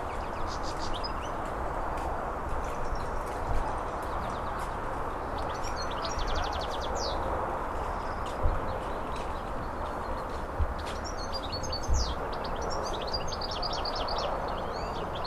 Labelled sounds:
European Goldfinch (Carduelis carduelis)